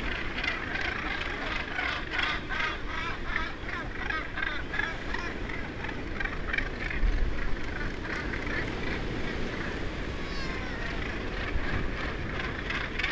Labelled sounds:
Northern Gannet (Morus bassanus)